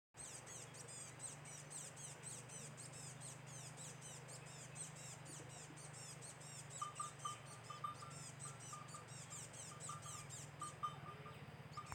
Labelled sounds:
Red-backed Mannikin (Spermestes nigriceps)
- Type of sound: begging call, song
- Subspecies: nigriceps
- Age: adult, juvenile
- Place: Osoit, oloitoktok, Kenya
- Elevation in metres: 1400
- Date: 2020-02-03 12:10
- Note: birds seen near a cultivated fields